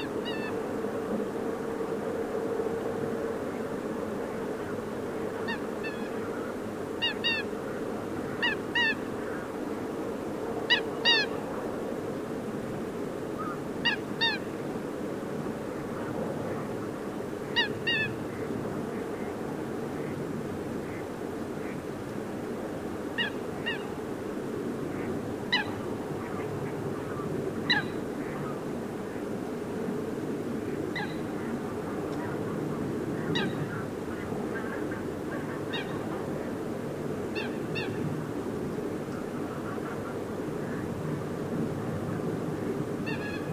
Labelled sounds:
Eurasian Coot (Fulica atra)